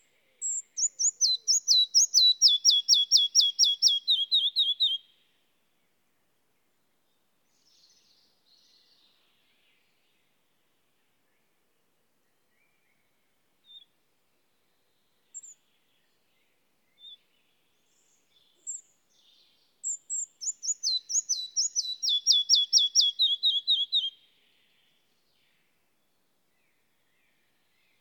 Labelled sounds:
Red-breasted Flycatcher (Ficedula parva)
- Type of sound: song